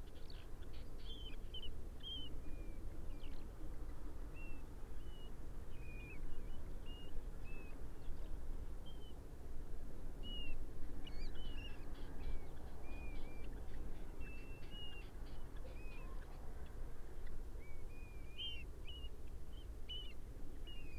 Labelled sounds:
European Golden Plover (Pluvialis apricaria)